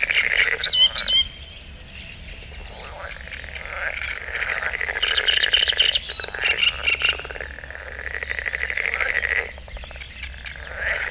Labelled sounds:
Marsh Frog (Pelophylax ridibundus)
- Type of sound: advertisement call